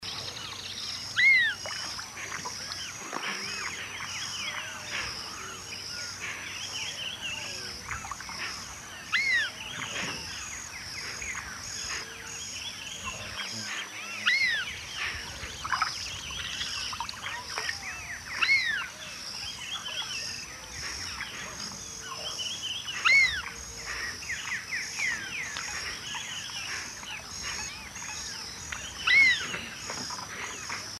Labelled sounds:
Large Elaenia (Elaenia spectabilis)
- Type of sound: call
- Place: Barreira do Campo, Rio Araguaia, Santana do Araguaia, Pará, Brazil
- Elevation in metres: 160
- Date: 2004-04-28 7:31
- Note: DCB 470-15b